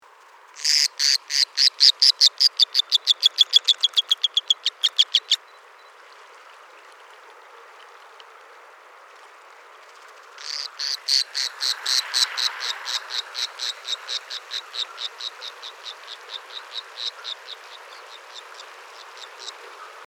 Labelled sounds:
White-bellied Cinclodes (Cinclodes palliatus)
- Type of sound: song
- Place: Milloc Bog, Junin, Peru
- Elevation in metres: 4750
- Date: 2009-11-28 07:30
- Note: first strophe given while perched on a rock with wings spread and slowly waving them up and down like a conductor, second in flight. Some noise from a camera shutter